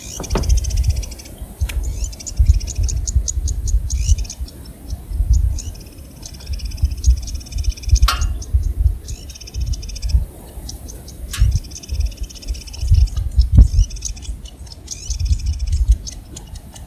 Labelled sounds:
Pale-crowned Cisticola (Cisticola cinnamomeus)
- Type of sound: song
- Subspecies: egregius
- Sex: male
- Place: Govan Mbeki Local Municipality (near Witbank), Eastvaal District Council, Mpumalanga, South Africa
- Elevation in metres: 1700
- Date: 2021-02-27 08:20